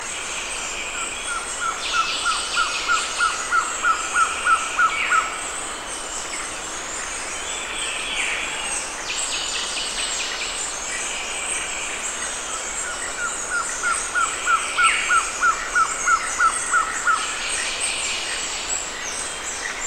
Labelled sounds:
Gartered Trogon (Trogon caligatus)
- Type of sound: song
- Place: Bonampak, Chiapas, Mexico
- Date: 2003-04-10 08:00
- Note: ID certainty 100%. (Archiv. tape 163 side B track 23 seq. A)